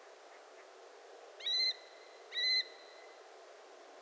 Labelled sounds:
Little Grebe (Tachybaptus ruficollis)
- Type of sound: flight call, nocturnal flight call
- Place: Feuguerolles-Bully (Feuguerolles bourg), Calvados, Normandie, France
- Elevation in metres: 60
- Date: 2024-03-20 23:45